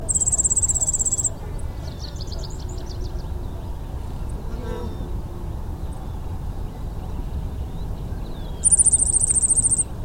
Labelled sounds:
Yellow-faced Grassquit (Tiaris olivaceus)
- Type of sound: song
- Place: San Augustin Etla, camino al bosque, Mexico
- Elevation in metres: 1900
- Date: 2015-07-06 07:30